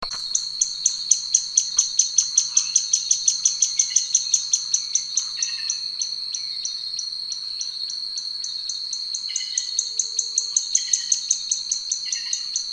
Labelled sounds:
Ochre-breasted Foliage-gleaner (Anabacerthia lichtensteini)
- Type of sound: song
- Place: São Paulo, São Paulo, São Paulo, Brazil
- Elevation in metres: 750
- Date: 2016-12-20 07:00
- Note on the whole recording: FCF1838 - Fonoteca Casa da Floresta